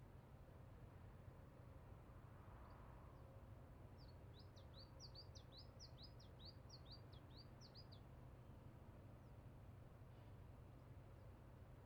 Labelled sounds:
Common Chiffchaff (Phylloscopus collybita)
- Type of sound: song
- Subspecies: tristis
- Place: Aberdeen, Aberdeen City, Scotland, United Kingdom
- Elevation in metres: 0
- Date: 2017-04-17 08:30